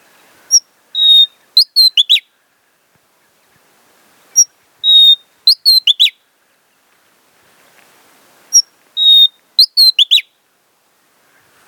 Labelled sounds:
Western Bristlebird (Dasyornis longirostris)
- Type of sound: song